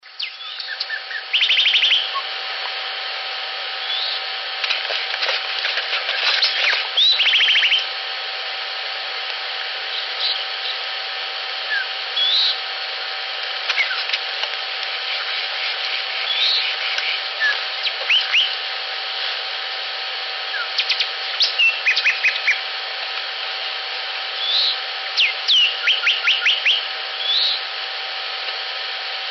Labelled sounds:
Sinaloa Wren (Thryophilus sinaloa)
- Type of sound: song
- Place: Patagonia - Sonoita Creek Preserve, Santa Cruz county, Arizona, United States
- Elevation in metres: 1200
- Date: 2008-08-25 10:30
- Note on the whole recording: Apparently the first record of this species north of the US-Mexico border. It is not high quality as I made it using a small personal digital memo recorder, but it is recognizable. Click for photo by Glen Tepke: